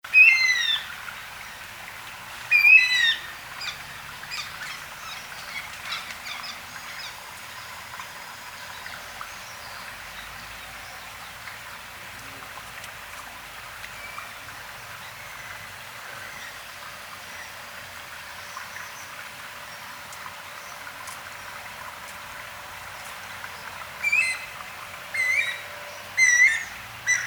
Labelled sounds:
Guira Cuckoo (Guira guira)
- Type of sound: call, song
- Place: Floresta Amazonica Hotel, Alta Floresta, MT, Brazil
- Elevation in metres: 280
- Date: 2018-11-09 10:30
- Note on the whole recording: About 40ft away in a tree in manicured hotel grounds. Singing back and forth with another bird in the distance